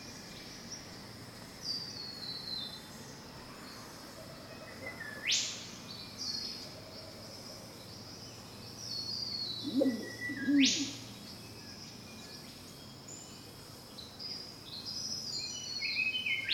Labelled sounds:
Wompoo Fruit Dove (Ptilinopus magnificus)
- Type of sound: song